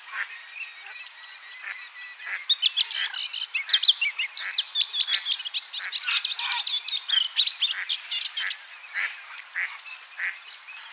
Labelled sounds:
Moustached Warbler (Acrocephalus melanopogon)
- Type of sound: song
- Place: Vauvert, Gard, Occitanie, France
- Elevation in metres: 0
- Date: 2017-02-24 17:00